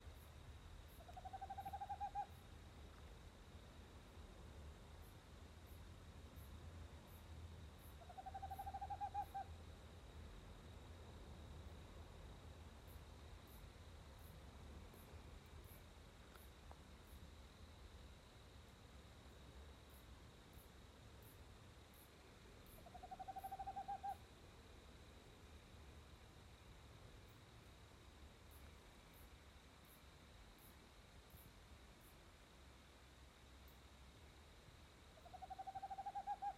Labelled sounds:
Tropical Screech Owl (Megascops choliba)
- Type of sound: song
- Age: adult
- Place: Rio dos Cedros, Santa Catarina, Brazil
- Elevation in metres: 700
- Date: 2023-07-29 20:30
- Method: in the hand
- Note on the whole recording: Após o playback demorou uns 15 minutos para começar a vocalizar de um local distante, mais tarde vimos o indivíduo que cantou espontaneamente por volta das 20:30hr mais próximo do local onde estávamos e foi feita a gravação